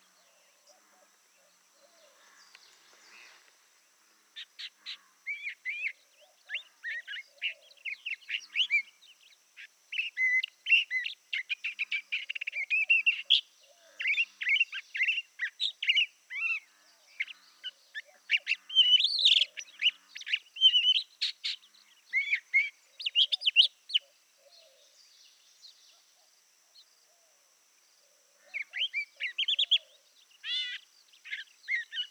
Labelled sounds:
Crissal Thrasher (Toxostoma crissale)